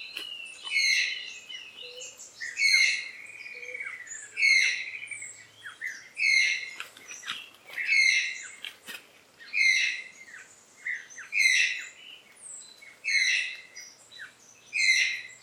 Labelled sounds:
Channel-billed Toucan (Ramphastos vitellinus)
- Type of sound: call